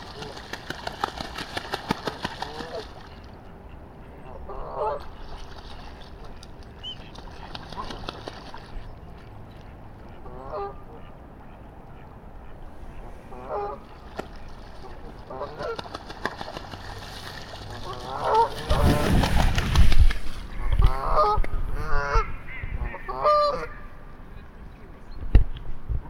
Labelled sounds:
Canada Goose (Branta canadensis)
- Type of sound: call